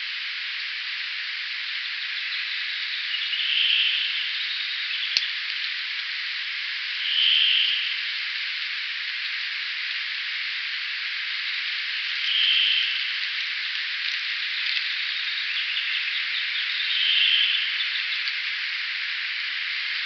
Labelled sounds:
Brambling (Fringilla montifringilla)
- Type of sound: call